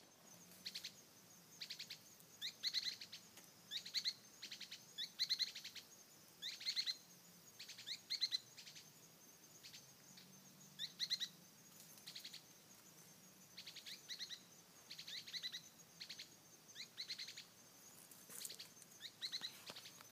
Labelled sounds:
Spix's Spinetail (Synallaxis spixi)
- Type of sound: song
- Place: Bragança Paulista, Bragança Paulista, São Paulo, Brazil
- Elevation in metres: 1100
- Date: 2016-05-18 08:00